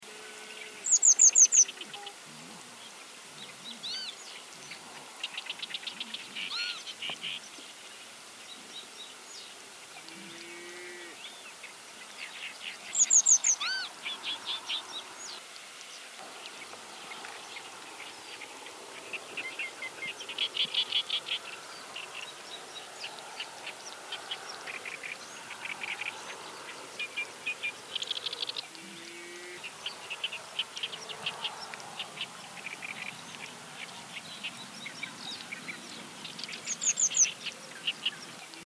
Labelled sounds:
Eastern Yellow Wagtail (Motacilla tschutschensis)
- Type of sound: song
- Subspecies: macronyx
- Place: Bayan Nuur, Mongolia
- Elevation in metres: 950
- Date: 2017-06-03 14:34